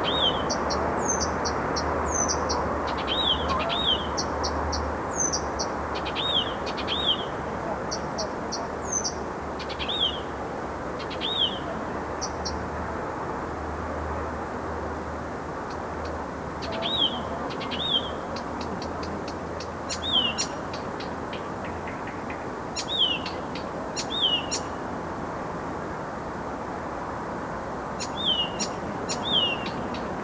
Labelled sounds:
Blyth's Reed Warbler (Acrocephalus dumetorum)
- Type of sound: song